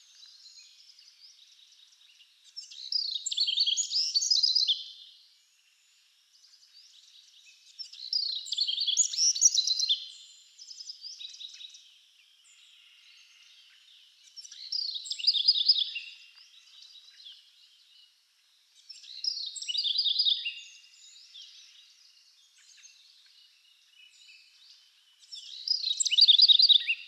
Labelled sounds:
House Wren (Troglodytes aedon)
- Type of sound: song